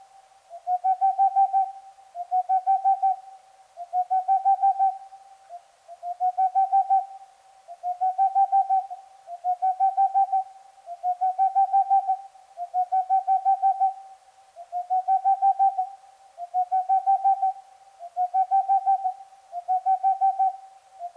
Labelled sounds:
Boreal Owl (Aegolius funereus)
- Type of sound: song